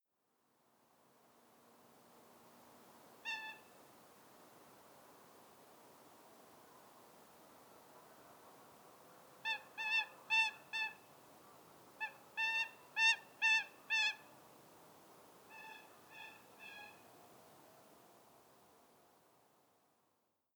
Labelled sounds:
Eurasian Coot (Fulica atra)
- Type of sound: flight call
- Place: Arnhem, Arnhem, Gelderland, Netherlands
- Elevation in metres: 10
- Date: 2017-04-06 00:45